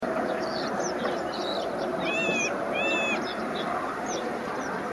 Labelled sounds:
Chinese Grey Shrike (Lanius sphenocercus)
- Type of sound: call
- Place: 济南市, 山东省, China
- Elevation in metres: 140
- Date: 2023-10-07 09:00
- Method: in the hand